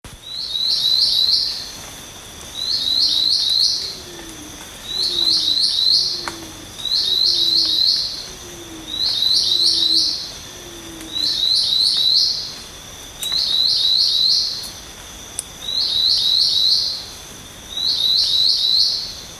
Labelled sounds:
Red-bellied Paradise Flycatcher (Terpsiphone rufiventer)
- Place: Bakoumba, Lekoko, Haut-Ogooue, Gabon
- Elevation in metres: 600
- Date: 2021-07-14 07:51
- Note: In an old secondary forest